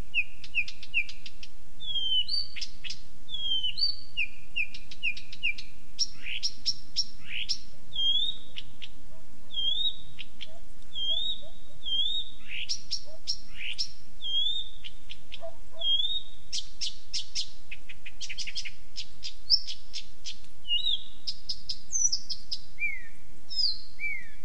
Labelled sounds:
Blyth's Reed Warbler (Acrocephalus dumetorum)
- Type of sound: song